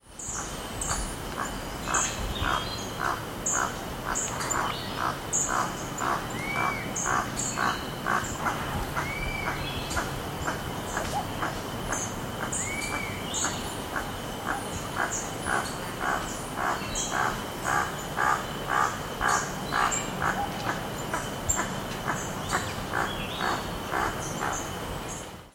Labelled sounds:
White-throated Toucanet (Aulacorhynchus albivitta)
- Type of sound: song
- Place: San Isidro - Andes, Venezuela
- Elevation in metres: 1600